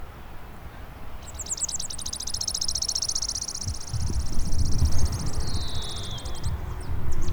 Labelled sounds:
Grassland Yellow Finch (Sicalis luteola)
- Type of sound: song
- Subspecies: bogotensis
- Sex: male
- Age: adult
- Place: Ecoparque Sabana, Colombia
- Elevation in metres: 2600
- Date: 2019-03-25 08:00